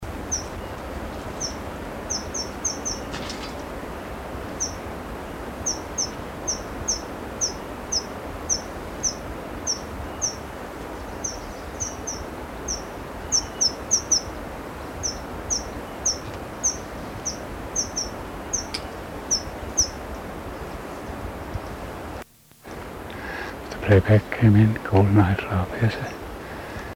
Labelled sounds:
Golden-eyed Flowerpiercer (Diglossa glauca)
- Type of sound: call
- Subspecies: tyrianthina
- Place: Zamora-Chinchipe: left bank Río Numpatakaime (C. Plateado trail camp 1), Ecuador
- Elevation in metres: 1680
- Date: 2012-08-20 06:35
- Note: Called in with playback and seen well. Humid forest on sandstone